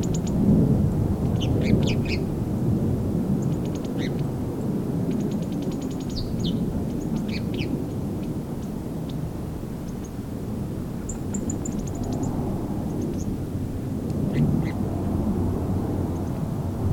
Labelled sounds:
Bell's Sparrow (Artemisiospiza belli)
- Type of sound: call